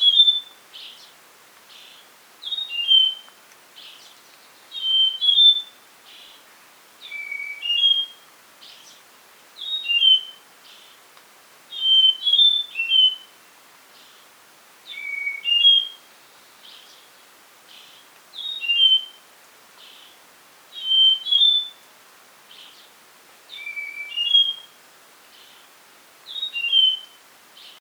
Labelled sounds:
Slaty-backed Nightingale-Thrush (Catharus fuscater)
- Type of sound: song